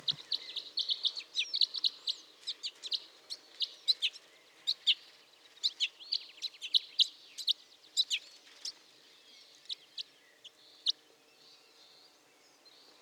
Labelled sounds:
Red Crossbill (Loxia curvirostra)
- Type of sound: begging call, call, flight call
- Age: adult, juvenile
- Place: Bellefontaine, Jura, Bourgogne-Franche-Comté, France
- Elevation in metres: 1200
- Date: 2021-06-09 21:00